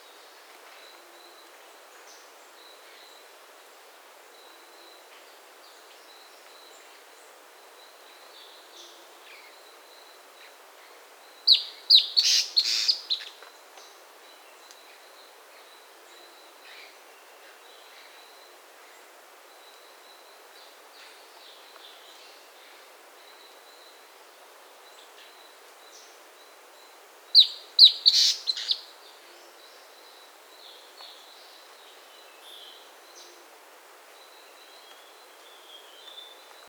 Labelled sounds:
Streak-headed Antbird (Drymophila striaticeps)
- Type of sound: song